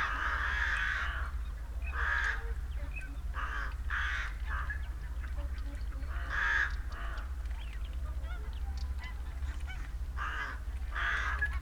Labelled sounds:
Rook (Corvus frugilegus)